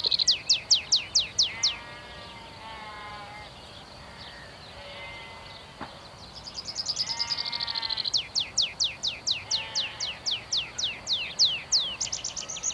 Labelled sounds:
Tree Pipit (Anthus trivialis)
- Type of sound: song